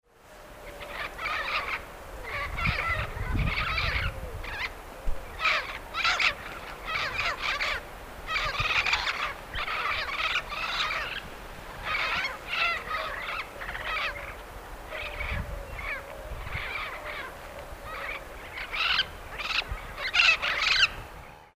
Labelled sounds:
Vinaceous-breasted Amazon (Amazona vinacea)
- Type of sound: flight call
- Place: Bom Jardim da Serra, Bom Jardim da Serra, Santa Catarina, Brazil
- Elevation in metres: 1400
- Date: 2015-05-07 18:30